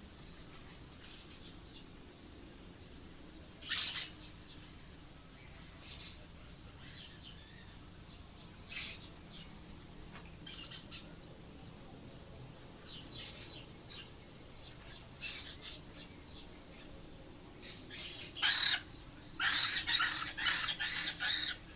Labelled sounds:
Lesser Kestrel (Falco naumanni)